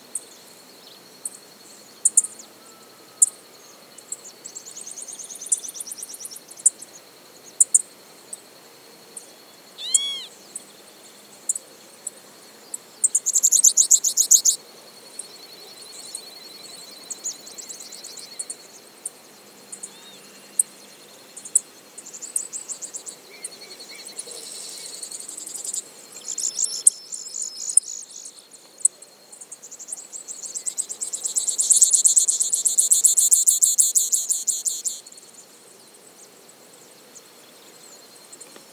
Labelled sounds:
Grassland Yellow Finch (Sicalis luteola)